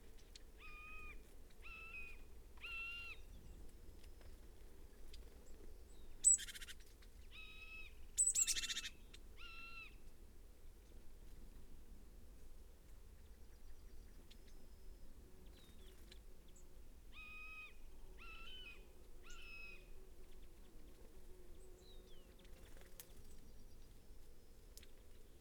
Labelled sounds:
Common Buzzard (Buteo buteo)
- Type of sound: call
- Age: juvenile
- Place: Ryedale District (near West Lutton), North Yorkshire, England, United Kingdom
- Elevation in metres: 90
- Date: 2016-08-02 06:26
- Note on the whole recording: Buzzard calls ... not filtered ... parabolic ... background noise